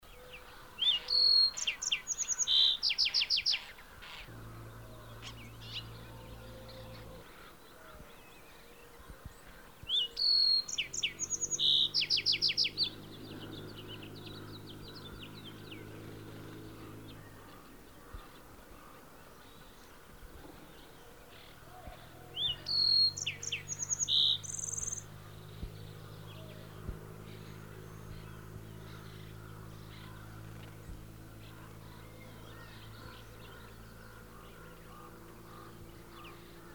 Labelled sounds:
Lark Sparrow (Chondestes grammacus)
- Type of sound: song
- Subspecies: strigatus
- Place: Laguna Hanson, Sierra Juarez, Mexico
- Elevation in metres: 1600
- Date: 2006-05-12
- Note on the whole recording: individual No 1